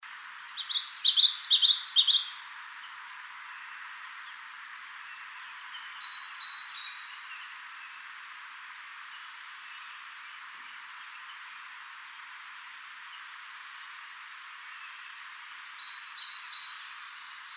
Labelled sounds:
Common Yellowthroat (Geothlypis trichas)
- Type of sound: song
- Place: Paint Creek Trail--Adams to Kern, Oakland County, Michigan, United States
- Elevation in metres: 280
- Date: 2016-05-10 08:00